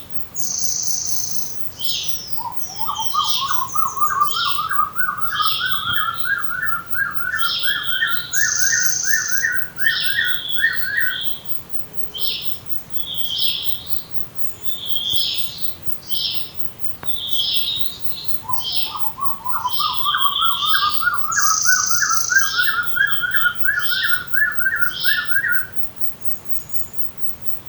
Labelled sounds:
Lyre-tailed Nightjar (Uropsalis lyra)
- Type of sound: song
- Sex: male
- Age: adult
- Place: Mindo, Pichincha, Ecuador
- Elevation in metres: 2050
- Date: 2020-03-10 06:00